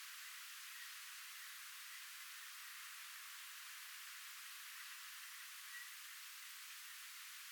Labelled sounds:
Common Scoter (Melanitta nigra)
- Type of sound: nocturnal flight call
- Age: adult
- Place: Ireland (near Upper Rathduff), Cork, County Cork, Ireland
- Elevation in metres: 160
- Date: 2021-01-02 23:30